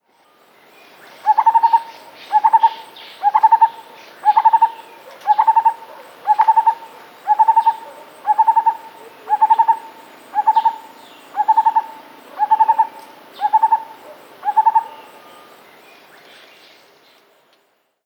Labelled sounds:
Lineated Barbet (Psilopogon lineatus)
- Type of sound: song
- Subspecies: hodgsoni
- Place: Yai Tai Moo 5 Community Forest - 1, Muang Yai, Wiang Kaen District, Chiang Rai, Thailand
- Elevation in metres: 400
- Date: 2023-12-17 17:24